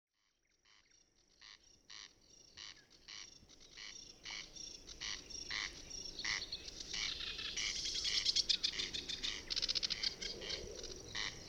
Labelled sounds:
Corn Crake (Crex crex)
- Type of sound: song
- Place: Sätuna vägskäl, Uppsala, Uppsala län, Sweden
- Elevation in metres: 30
- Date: 2018-05-21 00:50